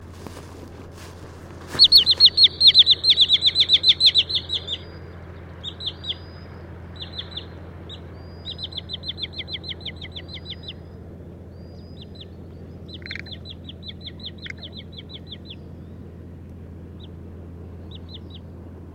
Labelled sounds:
Wood Sandpiper (Tringa glareola)
- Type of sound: Alarm call
- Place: Landsort, Sweden
- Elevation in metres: 1
- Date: 2012-05-06
- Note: Flushed whilst recording